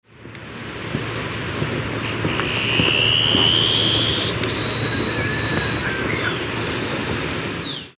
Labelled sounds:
Plain-colored Seedeater (Catamenia inornata)
- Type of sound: song
- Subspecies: minor
- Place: Pichincha: ne-slope Volcán Pichincha, Ecuador
- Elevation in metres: 3500